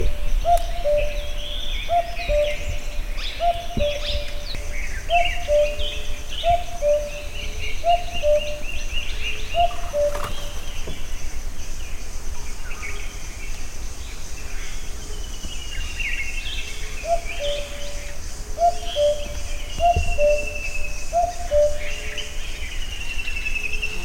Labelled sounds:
Common Cuckoo (Cuculus canorus)
- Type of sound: call
- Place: Chitwan National Park, Nepal
- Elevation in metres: 200
- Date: 2018-04-02 12:00
- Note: Chitwan National Park, lunch break having picnic lunch in the jeep. I'm laying down as I don't want to scare a Rhino coming around the bushes towards us. I hear the Common Cuckoo and I start my recorder